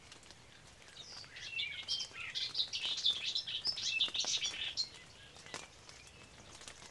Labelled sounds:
Common Whitethroat (Curruca communis)
- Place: Arrondissement de Clermont (near Airion), Oise, Hauts-de-France, France
- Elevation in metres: 80
- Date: 2021-06-29 21:30
- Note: Hello ! Could you enlight me on this songbird ? I think it is a warbler form Sylviidae family but I don't know which one (blackcap, garden, whitethroat...) I tested Birdnet but the results are not conclusive Thank you